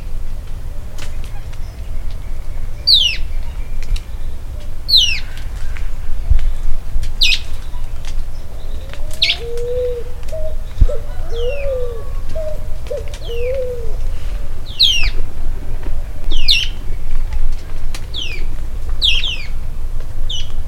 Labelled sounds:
Sooty-fronted Spinetail (Synallaxis frontalis)
- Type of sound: alarm call, call, song
- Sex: female, male
- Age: adult
- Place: Centro de Experimentos Florestais, Itu, São Paulo, Brazil
- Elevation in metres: 550
- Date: 2016-06-19 06:36